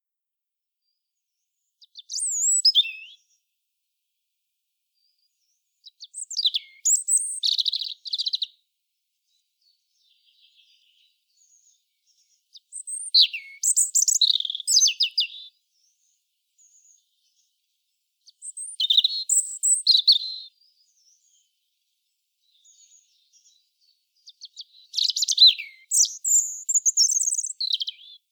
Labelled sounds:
European Robin (Erithacus rubecula)
- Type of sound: song
- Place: Recklinghausen, Ruhrgebiet, Nordrhein-Westfalen, Germany
- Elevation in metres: 50
- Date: 2017-03-26 15:26